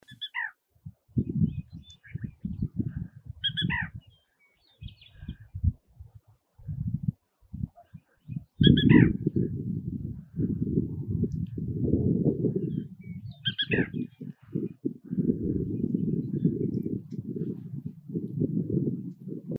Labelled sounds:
Black Rail (Laterallus jamaicensis)
- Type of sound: song
- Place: Steel Bridge Over Stevens Creek (near Mountain View), Santa Clara County, California, United States
- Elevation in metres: 0
- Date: 2022-02-22 09:37
- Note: Recorded with video camera. Sound extracted and filtered with noise reduction via Adobe Audition software. Bird never visible but moving about actively in the marsh on the north side of the bridge. Found here several days ago by Matthew Dodder